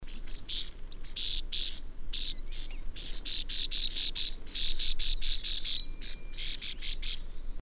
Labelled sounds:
Grey-hooded Parrotbill (Sinosuthora zappeyi)
- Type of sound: call
- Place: Longcanggou, Sichuan, China
- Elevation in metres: 1800
- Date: 2014-06-10 09:00